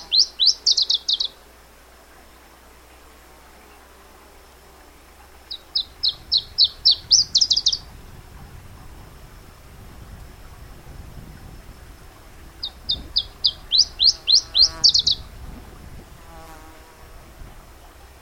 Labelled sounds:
Iberian Chiffchaff (Phylloscopus ibericus)
- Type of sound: song